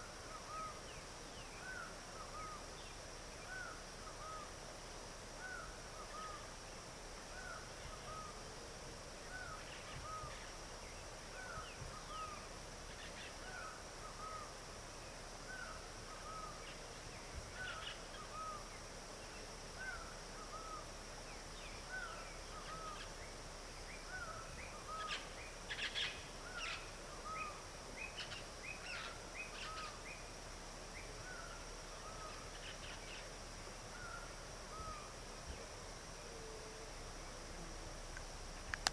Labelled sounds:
Laughing Falcon (Herpetotheres cachinnans)